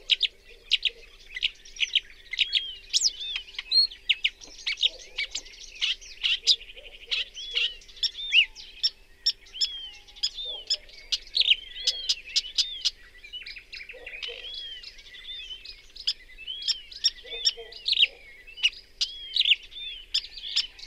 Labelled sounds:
Marsh Warbler (Acrocephalus palustris)
- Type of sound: song